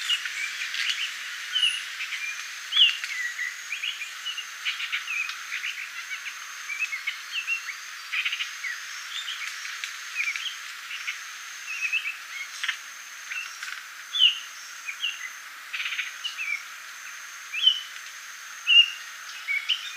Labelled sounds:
Baltimore Oriole (Icterus galbula)